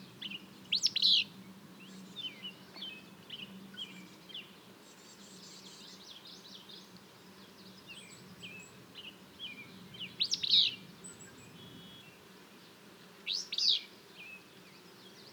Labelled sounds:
Willow Flycatcher (Empidonax traillii)
- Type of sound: song
- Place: Widgeon Creek, British Columbia, Canada
- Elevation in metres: 10
- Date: 2019-06-24 13:00